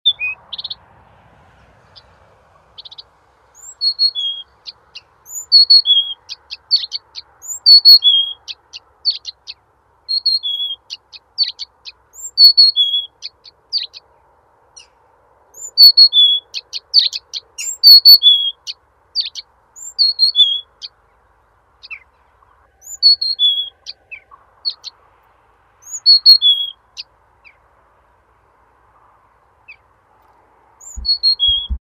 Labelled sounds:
Blyth's Reed Warbler (Acrocephalus dumetorum)
- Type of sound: song
- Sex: male
- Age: adult
- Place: Säter Municipality, Dalarnas län, Sweden
- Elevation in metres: 120
- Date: 2016-06-21 20:00
- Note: Sony NEX FS-100E Dolby VideoCam with Sony ECM - XM1 microphone. Already in June, this male stopped singing when it had formed a couple and the construction of the nest began. The nesting was successful and five juveniles left the nest in August. They then stayed in the area until the beginning of September. Countryside; impediment area in the border with the urban environment: Enbackagården